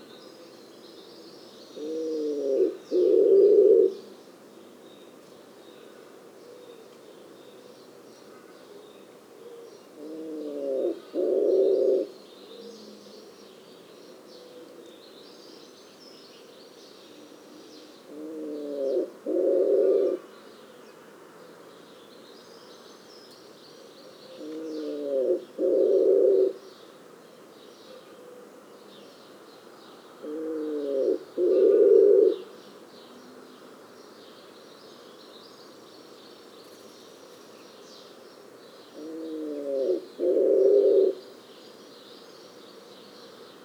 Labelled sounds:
Common Wood Pigeon (Columba palumbus)
- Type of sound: call